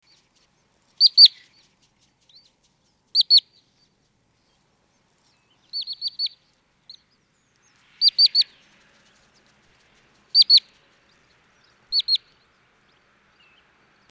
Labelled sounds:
Wood Sandpiper (Tringa glareola)
- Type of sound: call
- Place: Sululta Plains, Ethiopia
- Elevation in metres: 2600
- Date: 2014-12-19 09:00
- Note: calls from a bird flushing off a small pool on an open, overgrazed plain